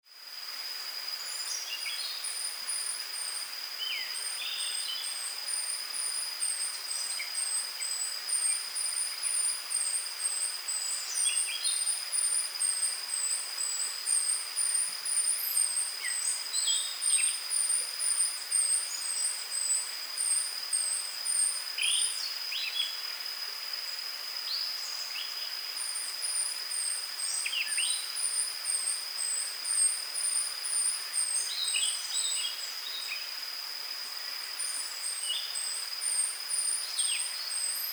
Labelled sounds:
Olive-striped Flycatcher (Mionectes olivaceus)
- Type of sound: song
- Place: RNA Arrierito Antioqueño, Anorí, Antioquia, Colombia
- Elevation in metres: 1400
- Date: 2017-01-23 16:19